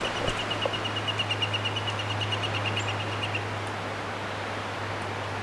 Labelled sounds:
Northern Flicker (Colaptes auratus)